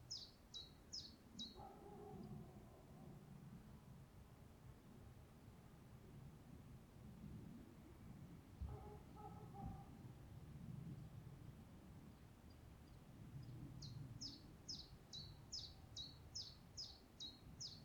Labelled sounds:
Common Chiffchaff (Phylloscopus collybita)